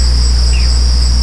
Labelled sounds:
Green Heron (Butorides virescens)
- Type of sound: flight call, nocturnal flight call
- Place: Skippack Township (near Collegeville), Montgomery County, Pennsylvania, United States
- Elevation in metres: 60
- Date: 2023-07-05 01:30